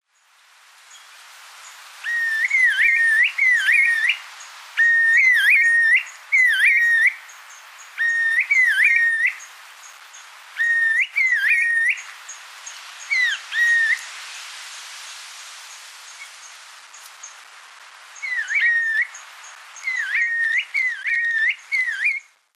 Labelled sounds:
Mount Victoria Babax (Pterorhinus woodi)
- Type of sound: song
- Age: adult
- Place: Mount Victoria, Myanmar
- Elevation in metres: 2800
- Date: 2012-12-10 10:30